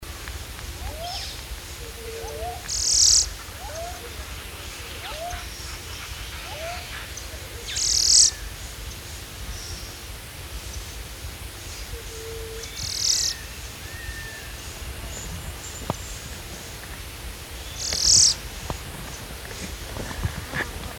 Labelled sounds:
Ash-breasted Sierra Finch (Geospizopsis plebejus)
- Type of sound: song
- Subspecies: ocularis
- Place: El Oro: El Cubo, Arenillas Ecological Reserve, Ecuador
- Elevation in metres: 30
- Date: 2002-08-04